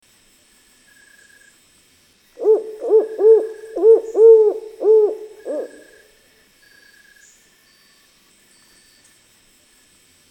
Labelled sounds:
Cinereous Owl (Strix sartorii)
- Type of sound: song
- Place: Reserva Ecológica Sierra de San Juan--La Noria, Nayarit, Mexico
- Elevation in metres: 1600
- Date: 2015-06-04 21:00
- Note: one song from an unseen bird perched high in a tall pine tree in mixed pine-oak forest on a steep slope. The bird was singing in response to playback of the song of Fulvous Owl and the wail call of female Spotted Owl. This represents the first recording of this species